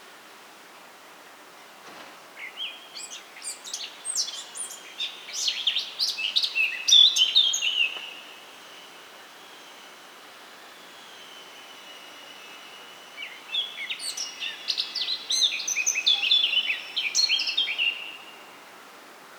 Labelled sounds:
Eurasian Blackcap (Sylvia atricapilla)
- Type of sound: song